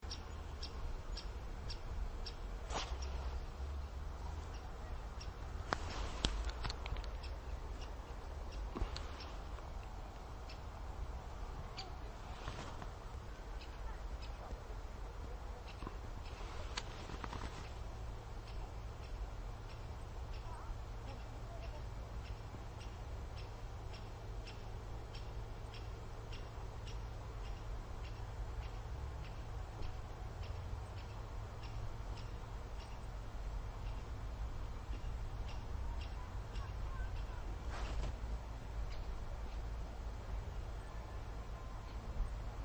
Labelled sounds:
Great Spotted Woodpecker (Dendrocopos major)
- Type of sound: call, wingbeats
- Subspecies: pinetorum
- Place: Gmina Kęty (near Kęty), Powiat oświęcimski, Małopolskie, Poland
- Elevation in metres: 280
- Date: 2021-12-17 12:50